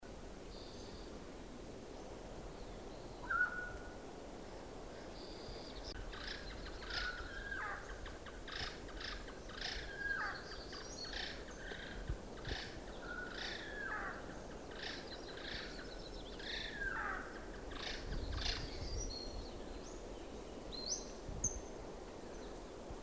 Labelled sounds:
Mountain Quail (Oreortyx pictus)
- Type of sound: call, song
- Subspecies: confinis
- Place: La Corona Arriba, Sierra San Pedro Martir, Baja California, Mexico
- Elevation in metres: 2500
- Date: 2006-05-09
- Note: song followed by excited interactions of birds